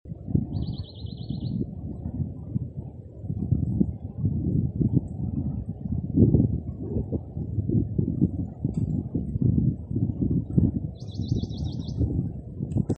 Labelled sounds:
Western Bonelli's Warbler (Phylloscopus bonelli)
- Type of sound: begging call
- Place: Campo de Gibraltar (near Algeciras), Cádiz, Andalucía, Spain
- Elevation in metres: 30
- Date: 2020-05-12 08:30